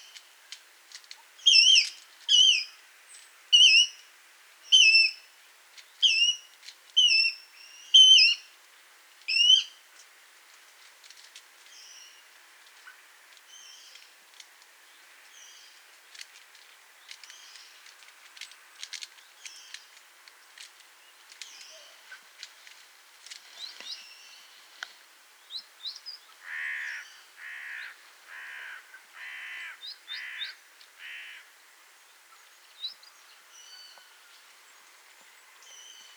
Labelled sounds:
Water Rail (Rallus aquaticus)
- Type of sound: call